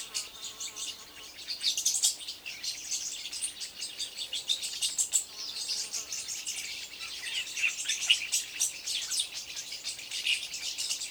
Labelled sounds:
Rosy Starling (Pastor roseus)